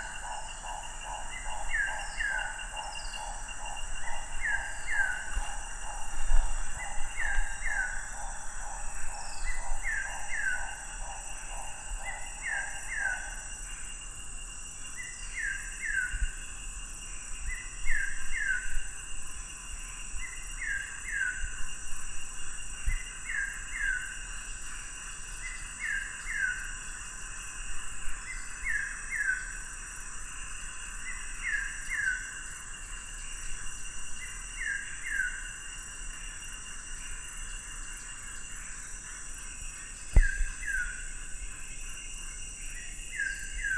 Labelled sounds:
Olive Long-tailed Cuckoo (Cercococcyx olivinus)
- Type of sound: song